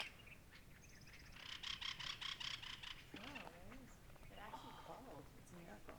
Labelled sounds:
Arabian Woodpecker (Dendrocoptes dorae)
- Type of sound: alarm call, call
- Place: جلسات منتزة جدر (near Al Bahah), Al Mandaq, Al Bahah Province, Saudi Arabia
- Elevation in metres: 2100
- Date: 2021-09-24 07:30
- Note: Agitated call given in flight in response to playback